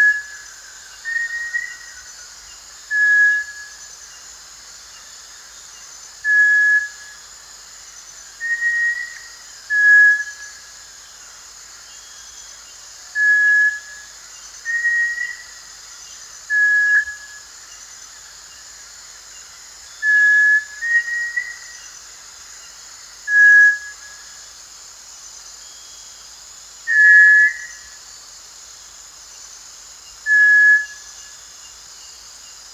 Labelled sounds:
Cinereous Tinamou (Crypturellus cinereus)
- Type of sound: song